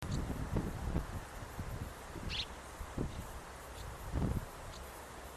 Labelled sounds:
Red-rumped Swallow (Cecropis daurica)
- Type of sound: flight call
- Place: Ludo (Quinta do Lago near Almancil), Loulé, Faro, Portugal
- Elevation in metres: 0
- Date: 2018-08-20 14:01